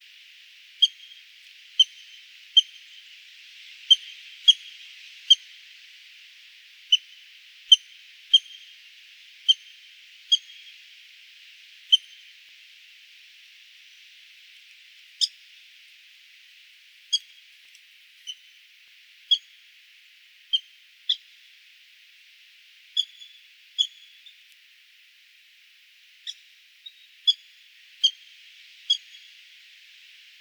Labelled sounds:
Water Rail (Rallus aquaticus)
- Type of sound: alarm call, call
- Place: Grosseto, Provincia di Grosseto, Toscana, Italy
- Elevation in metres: 0
- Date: 2014-12-01 15:00